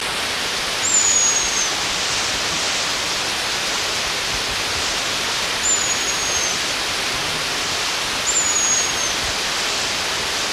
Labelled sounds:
Maroon-belted Chat-Tyrant (Ochthoeca thoracica)
- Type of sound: call
- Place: Manu Andean Slope, Cuzco, Peru
- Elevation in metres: 1000
- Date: 1995-06-27 10:00
- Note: ID certainty 100%. (Archiv. tape 30 side A track 15 seq. A)